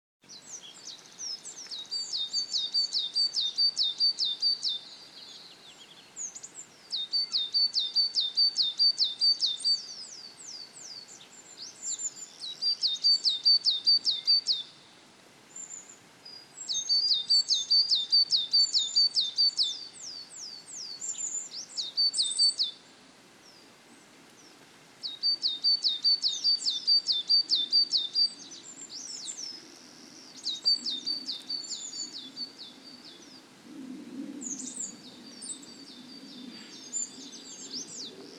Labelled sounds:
Coal Tit (Periparus ater)
- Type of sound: song
- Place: Fujiyoshida-shi, Yamanashi-ken, Japan
- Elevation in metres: 1800
- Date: 2015-05-17 09:00